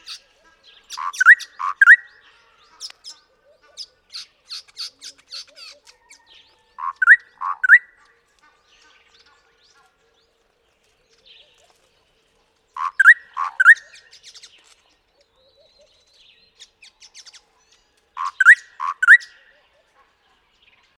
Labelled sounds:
Slate-colored Boubou (Laniarius funebris)
- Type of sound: song